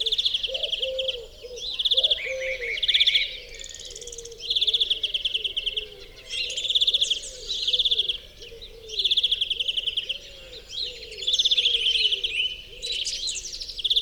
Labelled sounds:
European Greenfinch (Chloris chloris)
- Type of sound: call